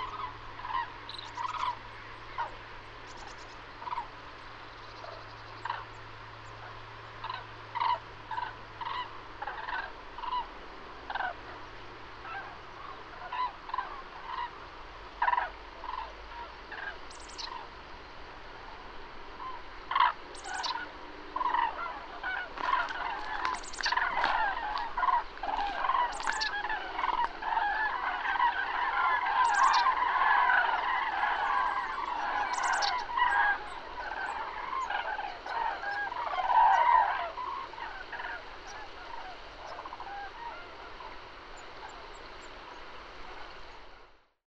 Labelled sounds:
Common Crane (Grus grus)
- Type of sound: flight call